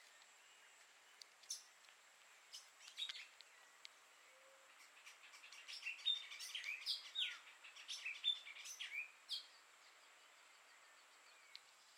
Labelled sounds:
Olivaceous Saltator (Saltator olivascens)
- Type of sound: song
- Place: Cereté, Córdoba, Colombia
- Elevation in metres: 10
- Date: 2016-05-08 16:30
- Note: Low-density residential area with managed landscape adjacent to cattle pasture with scattered trees and hedges. Recording edited for clarity